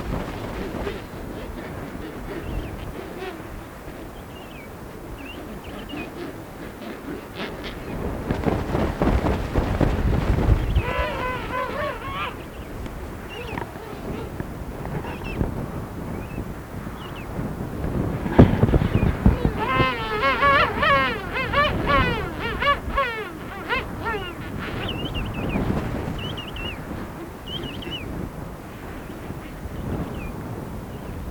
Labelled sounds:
King Penguin (Aptenodytes patagonicus)
- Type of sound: call